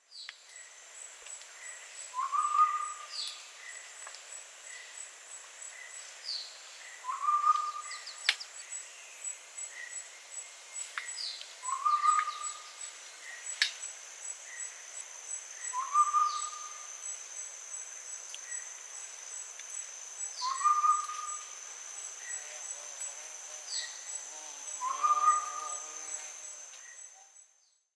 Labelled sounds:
Sunda Scimitar Babbler (Pomatorhinus bornensis)
- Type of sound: call
- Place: near Borneo Rainforest Lodge, Danum Valley, Sabah, Malaysia
- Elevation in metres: 180
- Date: 2015-07-24 17:00